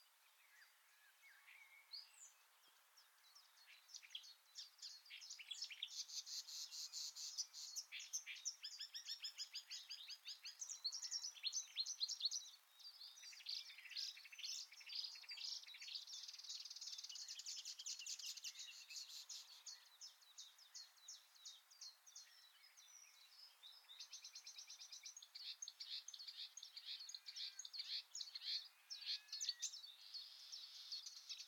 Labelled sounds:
Marsh Warbler (Acrocephalus palustris)
- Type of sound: song